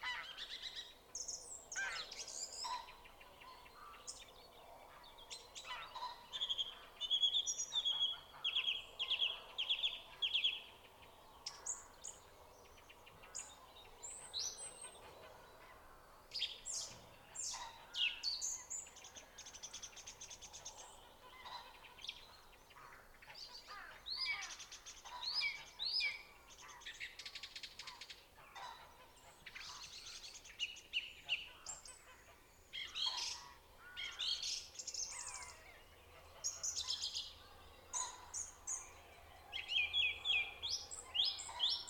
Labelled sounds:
Song Thrush (Turdus philomelos)